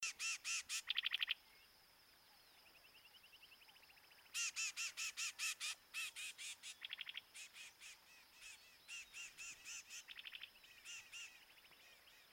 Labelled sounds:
Rattling Cisticola (Cisticola chiniana)
- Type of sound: song
- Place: Satao Elerai, Kajiado County, Kenya
- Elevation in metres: 1500
- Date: 2017-12-26 08:00